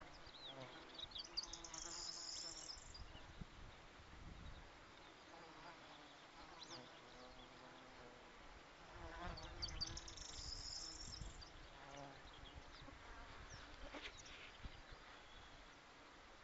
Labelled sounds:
Corn Bunting (Emberiza calandra)
- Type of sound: song
- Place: Poretskiy rayon, Chuvashia, Russian Federation
- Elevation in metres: 80
- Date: 2013-06-09 12:00